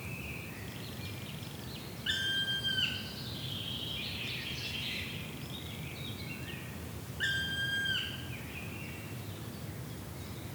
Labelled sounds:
Black Woodpecker (Dryocopus martius)